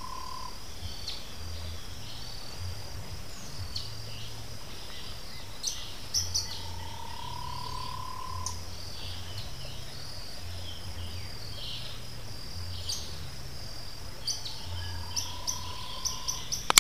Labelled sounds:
White-breasted Tapaculo (Eleoscytalopus indigoticus)
- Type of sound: song